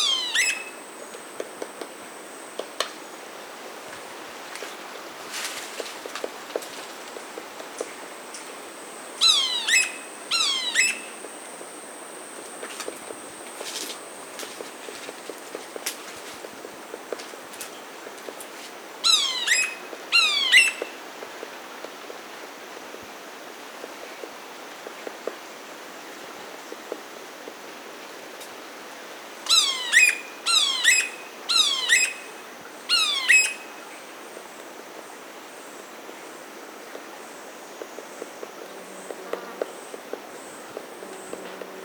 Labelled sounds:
Stripe-cheeked Woodpecker (Piculus callopterus)
- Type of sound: call